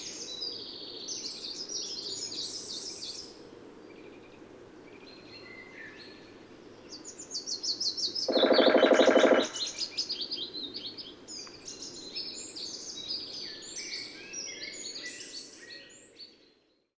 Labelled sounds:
Eurasian Three-toed Woodpecker (Picoides tridactylus)
- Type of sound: drumming